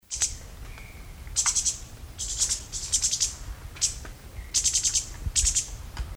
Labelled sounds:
Star-throated Antwren (Rhopias gularis)
- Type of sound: call
- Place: Boraceia Biological Station, SP state, Brazil
- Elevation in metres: 950
- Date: 1998-05-02 06:55